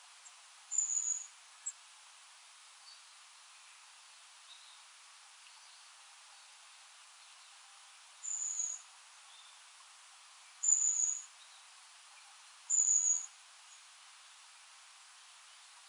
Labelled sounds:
Long-tailed Tit (Aegithalos caudatus)
- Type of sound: call